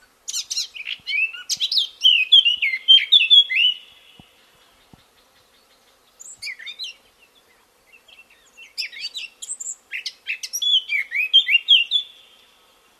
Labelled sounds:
Eurasian Blackcap (Sylvia atricapilla)
- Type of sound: song
- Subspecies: heineken
- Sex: male
- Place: Isla de la Gomera (near Imada), Santa Cruz de Tenerife, Canarias, Spain
- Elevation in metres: 850
- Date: 2019-02-26 11:30